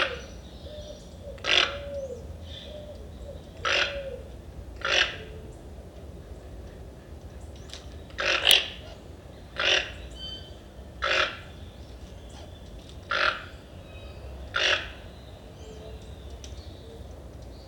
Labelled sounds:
Toco Toucan (Ramphastos toco)
- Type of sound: call